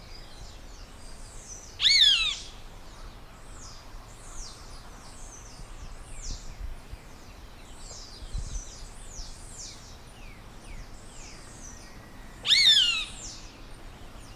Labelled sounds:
Roadside Hawk (Rupornis magnirostris)